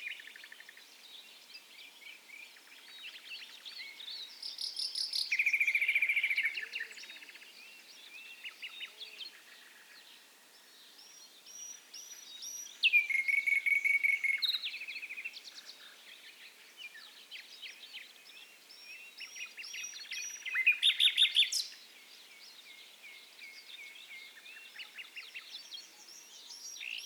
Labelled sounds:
Common Nightingale (Luscinia megarhynchos)
- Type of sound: song